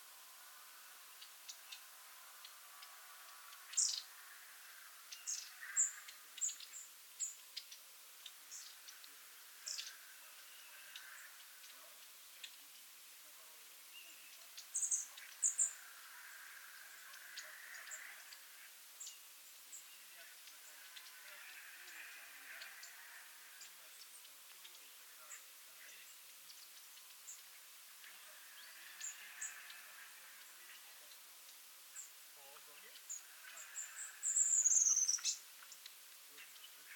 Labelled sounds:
Long-tailed Tit (Aegithalos caudatus)
- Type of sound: call